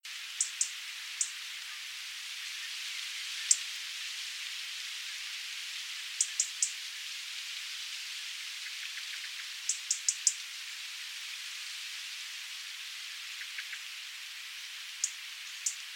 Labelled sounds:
European Robin (Erithacus rubecula)
- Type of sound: call
- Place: Gedser, Kroghage, Denmark
- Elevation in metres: 3
- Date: 2017-11-04 09:45